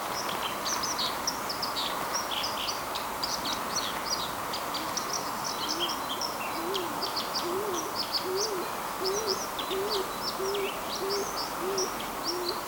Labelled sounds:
White-throated Dipper (Cinclus cinclus)
- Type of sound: song
- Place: Kniva, Falun, Sweden
- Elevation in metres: 120
- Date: 2018-04-08 10:00
- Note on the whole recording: Calm.High thin clouds. 8 centigrade but lots of snow ,some ice at the rim of the creek from where he dived into the water which where moving slowly. Edirol R-09, HP filter 200 Hz 12 dB/octave. Stock Dove at 0:06